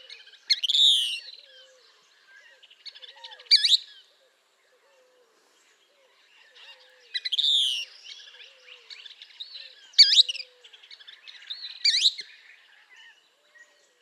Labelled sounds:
Thick-billed Kingbird (Tyrannus crassirostris)
- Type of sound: call